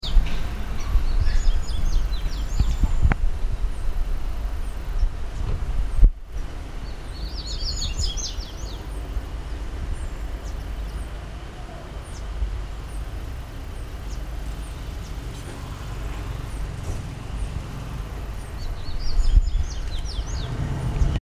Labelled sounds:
Yellow-bellied Seedeater (Sporophila nigricollis)
- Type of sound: call
- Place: Iporá, State of Goiás, Brazil
- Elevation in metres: 650
- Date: 2012-04-08 11:24
- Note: Specimens were recorded in urban area